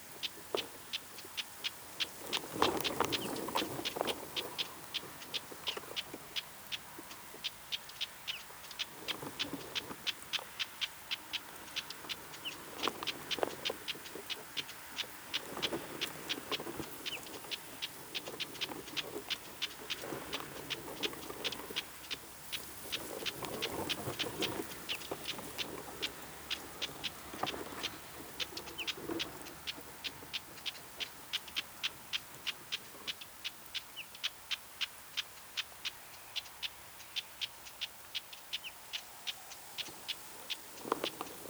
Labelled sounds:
Booted Warbler (Iduna caligata)